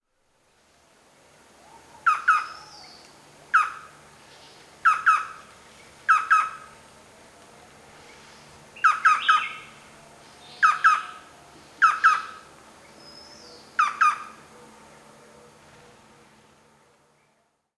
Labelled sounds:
Orange-breasted Trogon (Harpactes oreskios)
- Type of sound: song
- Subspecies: uniformis
- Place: Khlong Suan, Khlong Saeng Wildlife Sanctuary, Suratthani Province, Thailand
- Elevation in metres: 110
- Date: 2016-03-05 08:25